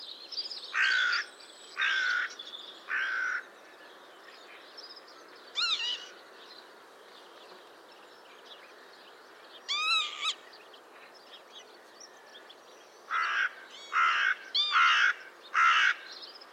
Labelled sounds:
Carrion Crow (Corvus corone)
- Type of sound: call
- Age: adult
- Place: Zone d'immersion de Willemeau, Tournai, Hainaut, Wallonie, Belgium
- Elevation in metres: 40
- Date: 2021-06-10 07:18